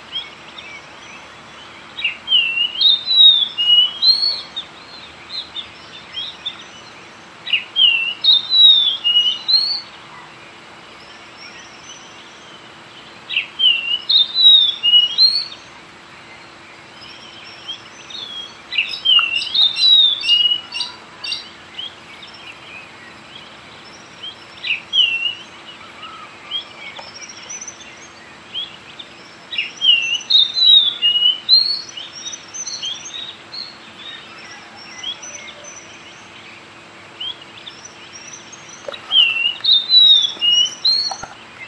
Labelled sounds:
Variable Oriole (Icterus pyrrhopterus)
- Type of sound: song